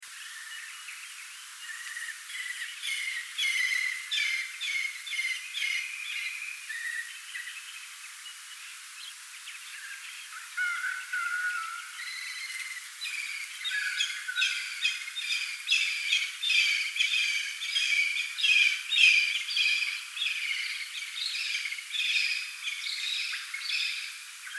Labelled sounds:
Square-tailed Kite (Lophoictinia isura)
- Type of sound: call
- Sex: female, male
- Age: adult
- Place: Kobble Creek, Moreton Bay Region, Queensland, Australia
- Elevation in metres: 110
- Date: 2020-07-07 08:00
- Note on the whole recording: Pair recorded before commencement of breeding, filtered (<1000kh) as much 'anthropogenic' noise from nearby busy road. Nest built but not yet 'occupied', pair perched in nearby trees before flying out to 'forage' for prey, often 'harrassed' by other species such as Torresian Crows, Grey Butcherbirds, Pied Currawongs, Noisy Miners etc...currently usually return to nest-site late-afternoon (around 1530 hrs). Recorded using an AudioMoth sensor, programmed for 24 hours